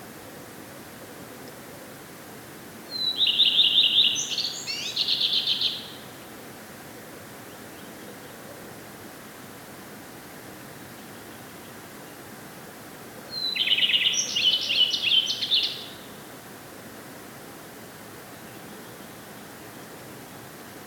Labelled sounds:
Common Redstart (Phoenicurus phoenicurus)
- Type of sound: song